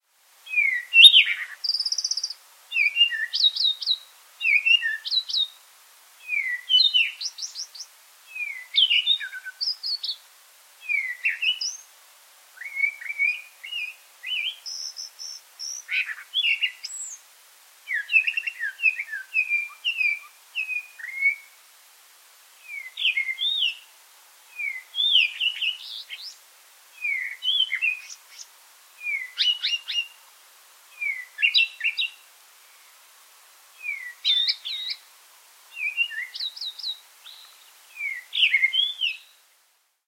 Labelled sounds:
Cape Robin-Chat (Cossypha caffra)
- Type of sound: song
- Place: Ndlambe Local Municipality (near Boesmansriviermond), Western District, Eastern Cape, South Africa
- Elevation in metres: 10
- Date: 2021-07-16 08:16
- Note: Calling from a forest patch near a river. Song includes mimicry of Black Cuckooshrike, Bokmakierie and Olive Bushshrike